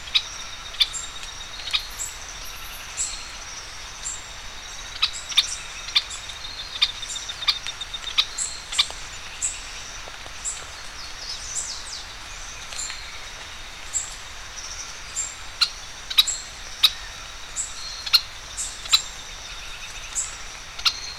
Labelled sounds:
Bahia Spinetail (Synallaxis cinerea)
- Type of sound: song